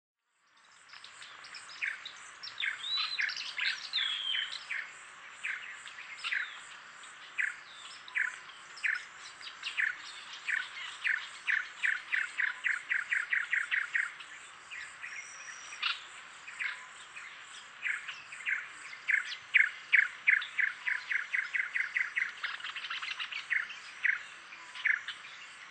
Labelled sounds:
Little Rush Warbler (Bradypterus baboecala)
- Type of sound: song
- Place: Shakawe River Lodge area, Botswana
- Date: 2016-11-19 16:00